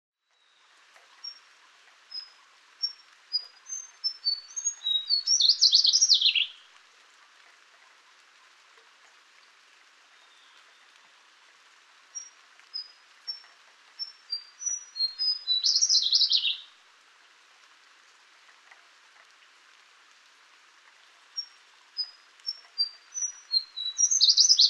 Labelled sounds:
Slaty-bellied Tesia (Tesia olivea)
- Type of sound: song
- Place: Eagle Nest, Bompu camp area, Arrunachal Pradesh, India
- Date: 2018-04-01 17:00